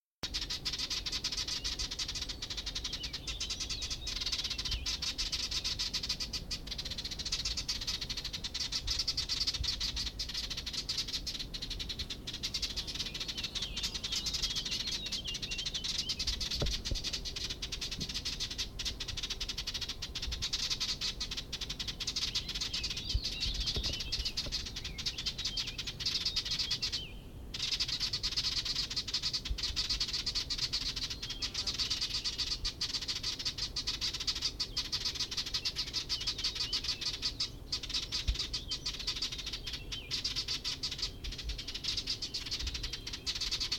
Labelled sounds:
Melodious Warbler (Hippolais polyglotta)
- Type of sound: call
- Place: Isola Maria Luigia, Gussola, Cremona, Italy
- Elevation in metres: 20
- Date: 2010-08-07 08:00